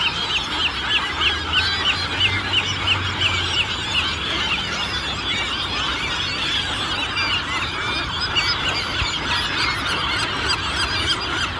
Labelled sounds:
Western Gull (Larus occidentalis)
- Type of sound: call